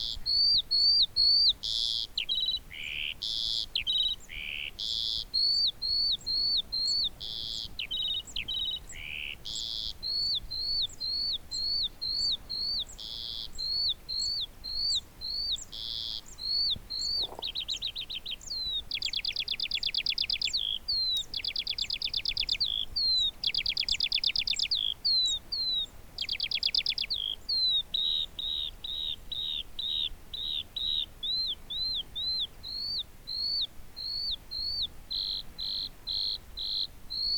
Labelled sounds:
Eurasian Skylark (Alauda arvensis)
- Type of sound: song